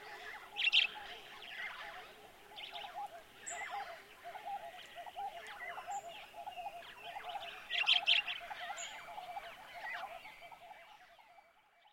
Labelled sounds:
Sahel Bush Sparrow (Gymnoris dentata)
- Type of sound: call
- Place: Parc du W, Tillabéri Region, Niger
- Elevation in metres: 200
- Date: 2018-12-11 08:00